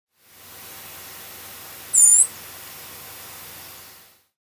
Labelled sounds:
Rufous-crowned Sparrow (Aimophila ruficeps)
- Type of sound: call
- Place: Fort Rosecrans National Cemetery, San Diego, California, United States
- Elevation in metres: 100
- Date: 2018-10-19 08:49